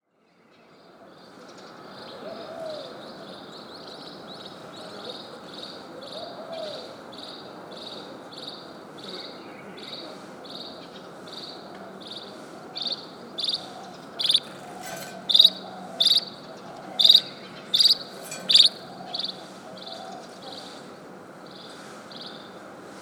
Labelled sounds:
White-rumped Munia (Lonchura striata)
- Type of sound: call, flight call, wing beats
- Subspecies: swinhoei
- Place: Tianlin Community, Shanghai, China
- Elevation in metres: 10
- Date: 2022-10-10 06:20